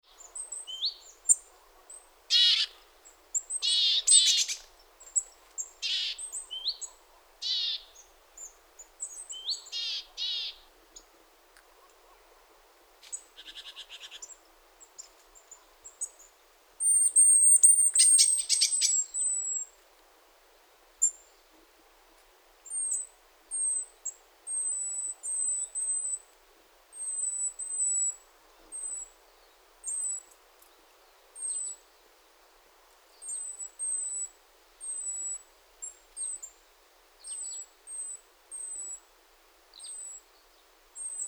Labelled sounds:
Great Tit (Parus major)
- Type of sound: alarm call, call
- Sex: male
- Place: Gmina Lipowiec Kościelny, mławski, mazowieckie, Poland
- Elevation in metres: 160
- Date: 2017-02-26 10:30